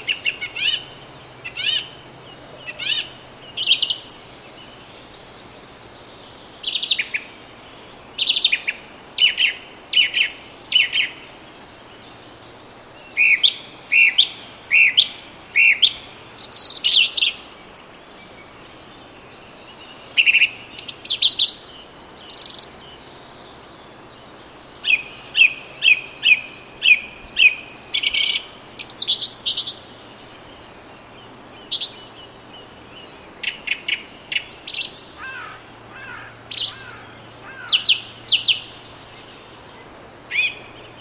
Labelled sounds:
Song Thrush (Turdus philomelos)
- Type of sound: song